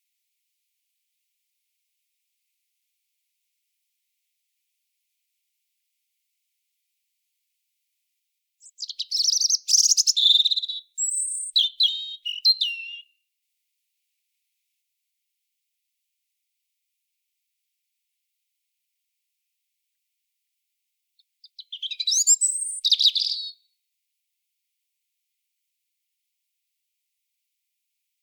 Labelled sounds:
European Robin (Erithacus rubecula)
- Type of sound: song